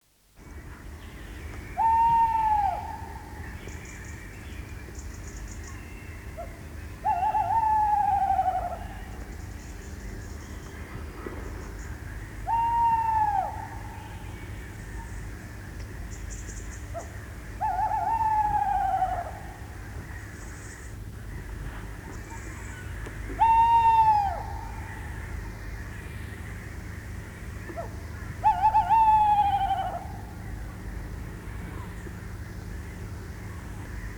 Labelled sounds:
Tawny Owl (Strix aluco)
- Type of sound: call, song
- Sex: female, male
- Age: adult
- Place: Otterup, Nordfyn Municipality, Region of Southern Denmark, Denmark
- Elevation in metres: 10
- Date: 1985-04-10 22:00